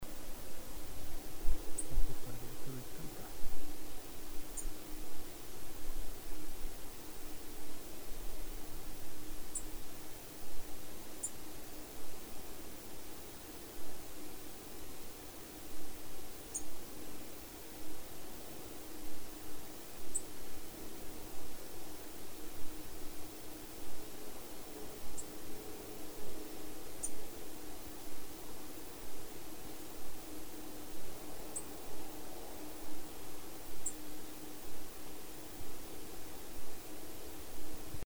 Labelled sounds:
Bananaquit (Coereba flaveola)
- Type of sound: call
- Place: Piracicaba, Piracicaba, São Paulo, Brazil
- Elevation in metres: 550
- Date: 2014-09-09 17:53